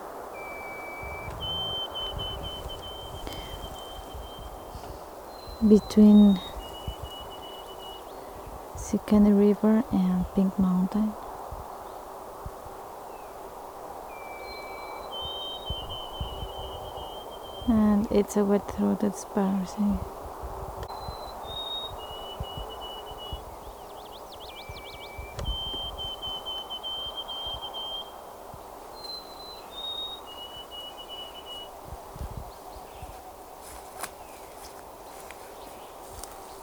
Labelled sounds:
White-throated Sparrow (Zonotrichia albicollis)
- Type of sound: song